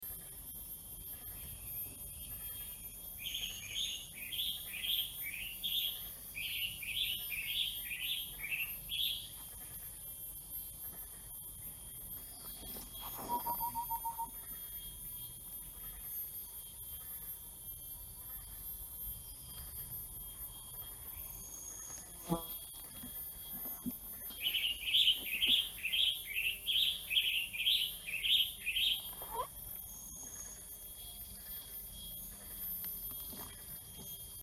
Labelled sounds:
Yellow-bellied Bulbul (Alophoixus phaeocephalus)
- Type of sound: call
- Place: Taman Negara National Park, Malaysia
- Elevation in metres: 110
- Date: 2018-08-04 09:22